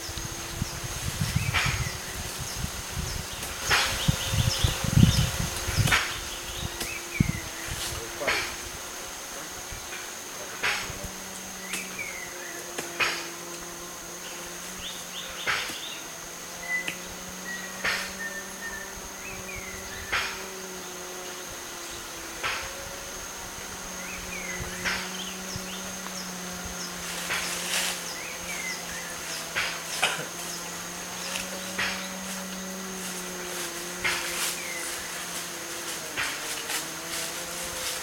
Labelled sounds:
Slate-colored Grosbeak (Saltator grossus)
- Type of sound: song
- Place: Vegachí, Antioquia, Colombia
- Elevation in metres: 900
- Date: 2016-03-08 08:00
- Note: Although recorded at morning probably same individual as XC353296, because it was seen and heard in the same place. Recording distance was 10 meters